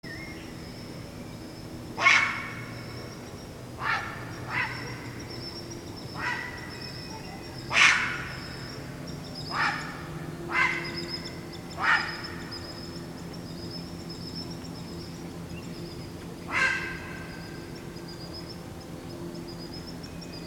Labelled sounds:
Grey Heron (Ardea cinerea)
- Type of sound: call
- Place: Kokshamary, Zvenigovsky District, Mari El Republic, Russian Federation
- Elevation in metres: 50
- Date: 2021-05-11 06:00